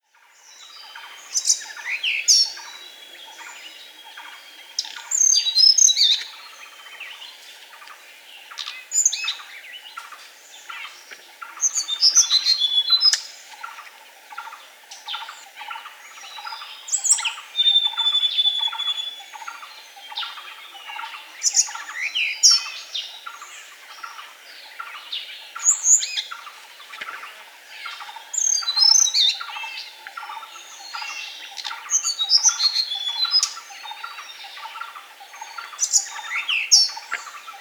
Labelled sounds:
Blue-throated Blue Flycatcher (Cyornis rubeculoides)
- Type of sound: song
- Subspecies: dialilaemus
- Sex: male
- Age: adult
- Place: Phu Chi Dao, Wiang Kaen District, Chiang Rai, Thailand
- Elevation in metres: 1250
- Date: 2023-02-19 12:24
- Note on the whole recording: Same individual as XC781633